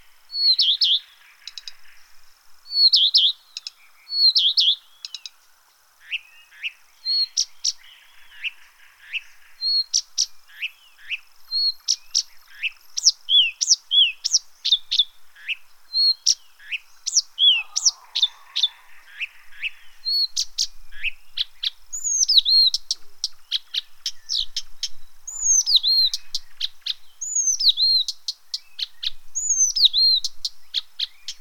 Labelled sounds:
Blyth's Reed Warbler (Acrocephalus dumetorum)